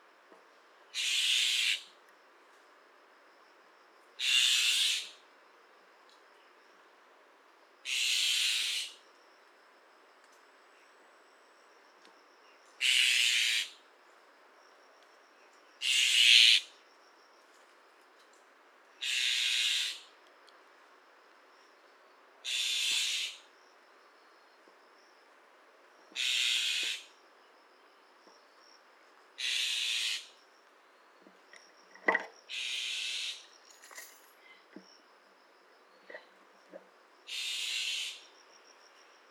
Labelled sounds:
Azure-winged Magpie (Cyanopica cyanus)
- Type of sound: call
- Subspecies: cyanus
- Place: Fish ponds near Mai Po Village, Yuen Long District, New Territories, China
- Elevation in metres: 10
- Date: 2012-10-09 17:30